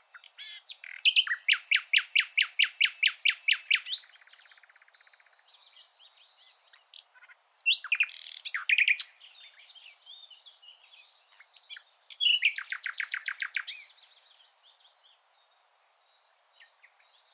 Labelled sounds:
Common Nightingale (Luscinia megarhynchos)
- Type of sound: song